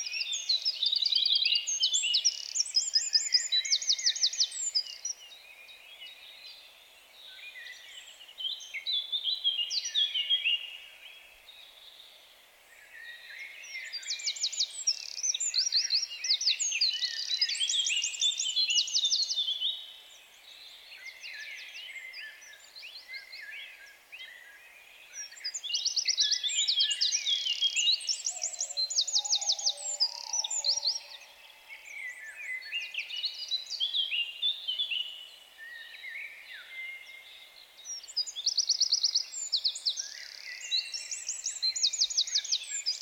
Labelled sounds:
Eurasian Wren (Troglodytes troglodytes)
- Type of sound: song